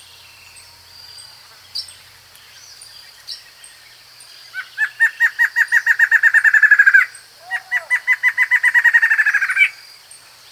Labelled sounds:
Chestnut-backed Antshrike (Thamnophilus palliatus)
- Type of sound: song